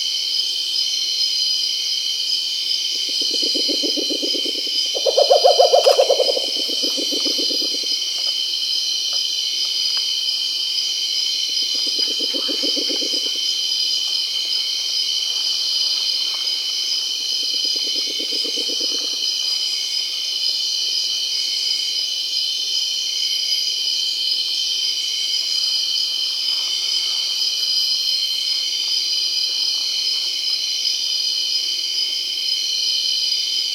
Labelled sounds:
Band-bellied Owl (Pulsatrix melanota)